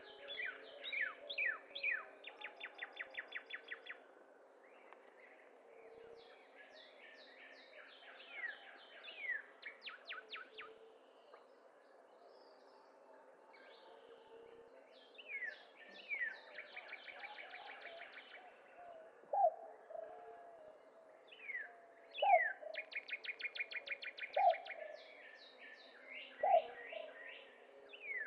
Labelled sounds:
Russet-crowned Motmot (Momotus mexicanus)